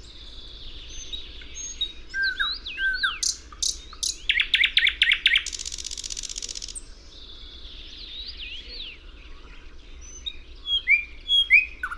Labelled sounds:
Thrush Nightingale (Luscinia luscinia)
- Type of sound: song